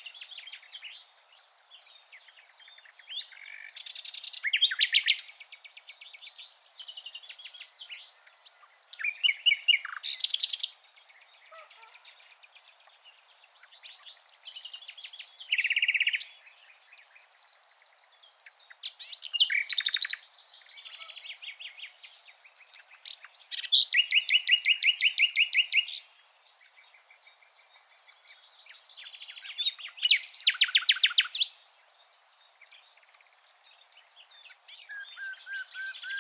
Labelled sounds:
Common Nightingale (Luscinia megarhynchos)
- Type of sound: song